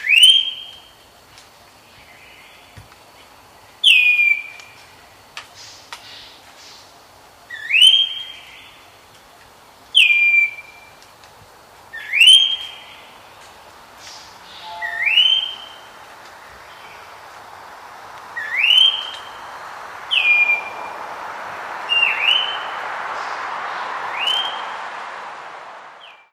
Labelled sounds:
Streaked Wren-Babbler (Gypsophila brevicaudata)
- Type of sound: song